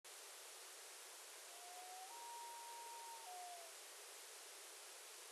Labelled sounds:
Common Loon (Gavia immer)
- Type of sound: song
- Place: Skeena-Queen Charlotte E, Skeena-Queen Charlotte, British Columbia, Canada
- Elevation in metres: 10
- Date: 2011-04-23 01:20
- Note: SM2; band pass filter 0-230Hz